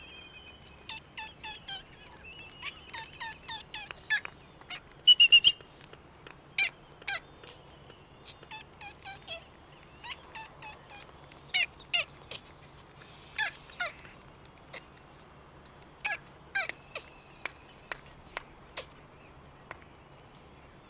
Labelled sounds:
Laysan Albatross (Phoebastria immutabilis)
- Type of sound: call, song
- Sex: female, male
- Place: Sand Island Midway Atoll, United States
- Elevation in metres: 10
- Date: 1997-12-21 22:10
- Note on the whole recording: Pair of laysans ... 'calling to egg noises' ... eh ... eh ... eh ... parabolic ... unfiltered ... overmodulated in parts